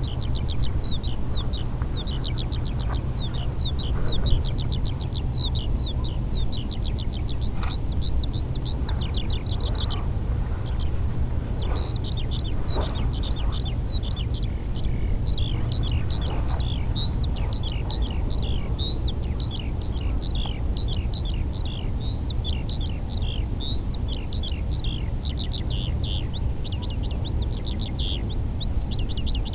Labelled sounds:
Eurasian Skylark (Alauda arvensis)
- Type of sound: song